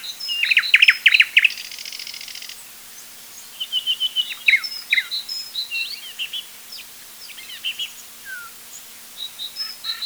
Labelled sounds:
Thrush Nightingale (Luscinia luscinia)
- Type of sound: song